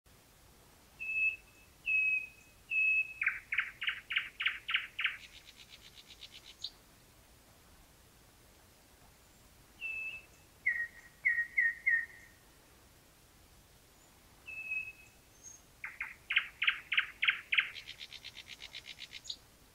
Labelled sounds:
Thrush Nightingale (Luscinia luscinia)
- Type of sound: song
- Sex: male
- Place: Vändra, Põhja-Pärnumaa Rural Municipality, Pärnu maakond, Estonia
- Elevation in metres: 40
- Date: 2021-05-28 01:00
- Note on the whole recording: Cleaned audio from self made noise and sometimes shortened pauses. In a bush area edge of a borough. He stuttered sometimes :)